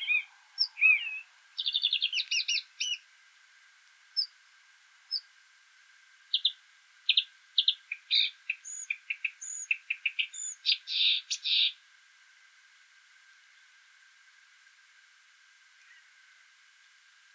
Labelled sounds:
Marsh Warbler (Acrocephalus palustris)
- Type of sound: song